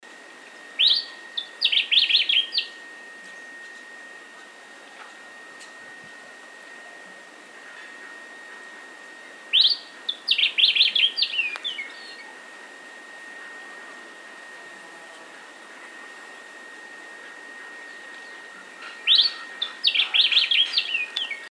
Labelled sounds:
Dark-capped Bulbul (Pycnonotus tricolor)
- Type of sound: song
- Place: Dona Alice - Costa do Sol, Maputo, Mozambique
- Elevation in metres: 0
- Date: 2018-11-11